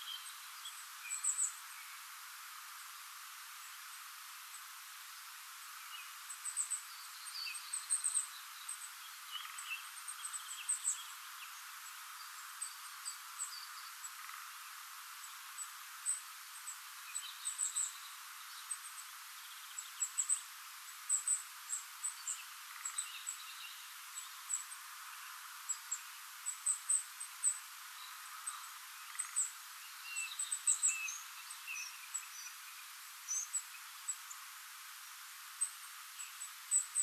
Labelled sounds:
Long-tailed Tit (Aegithalos caudatus)
- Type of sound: call